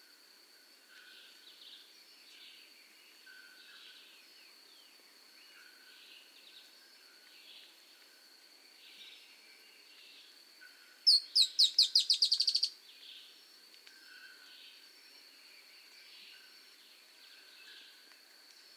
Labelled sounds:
Dusky-tailed Antbird (Drymophila malura)
- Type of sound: song